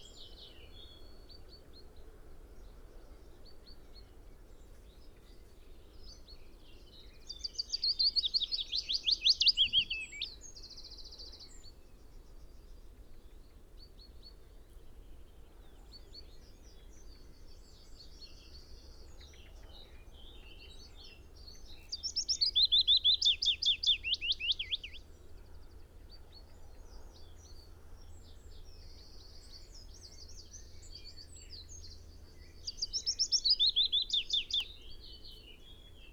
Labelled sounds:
Willow Warbler (Phylloscopus trochilus)
- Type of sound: song